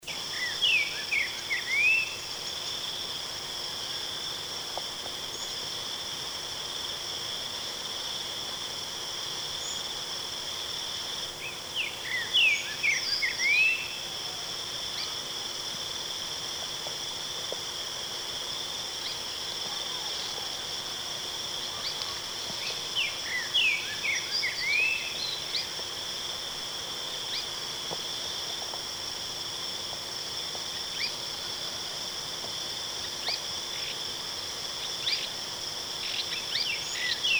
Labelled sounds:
Streaked Saltator (Saltator striatipectus)
- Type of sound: song
- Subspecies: peruvianus
- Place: Cajamarca: San José de Lourdes, Peru
- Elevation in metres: 1600
- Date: 1983-09-04